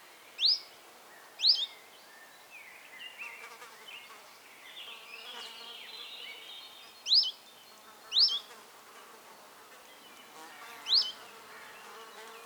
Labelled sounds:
Common Chiffchaff (Phylloscopus collybita)